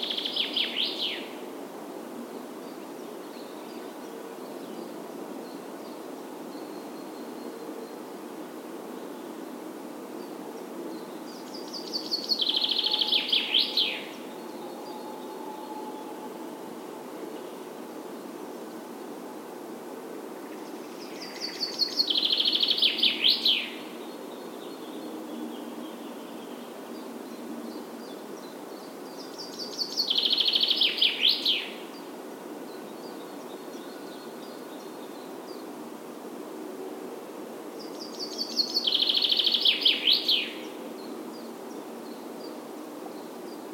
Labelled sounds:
Common Chaffinch (Fringilla coelebs)
- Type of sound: song